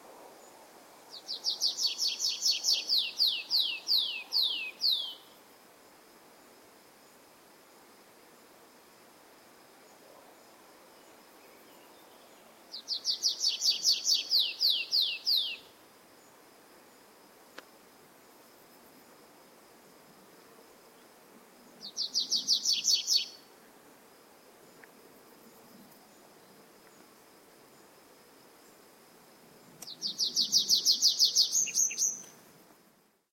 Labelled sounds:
Tree Pipit (Anthus trivialis)
- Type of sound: song